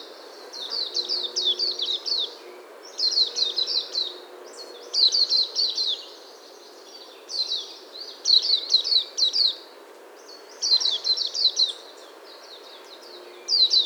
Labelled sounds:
Chestnut-flanked White-eye (Zosterops erythropleurus)
- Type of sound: song
- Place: Arkhara, Amurskaya oblast', Russian Federation
- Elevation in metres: 220
- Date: 2010-06-16 08:30
- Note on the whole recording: Deciduous broadleaf woodland in Khingansky Nature Reserve (location indicated is approximate)